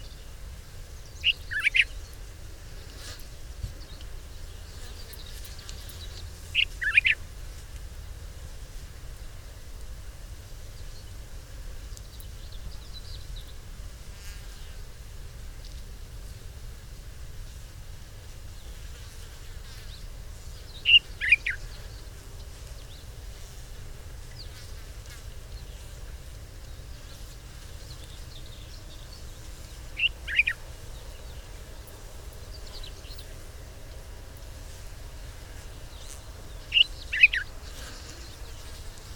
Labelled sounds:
White-spectacled Bulbul (Pycnonotus xanthopygos)
- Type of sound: song